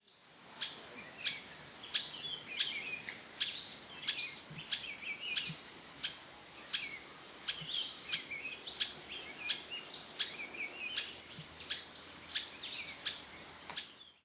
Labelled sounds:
Streaked Flycatcher (Myiodynastes maculatus)
- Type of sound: call
- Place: Hotel El Puente, Villa Tunari, Cochabamba, Bolivia
- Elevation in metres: 340
- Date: 2015-09-06 17:30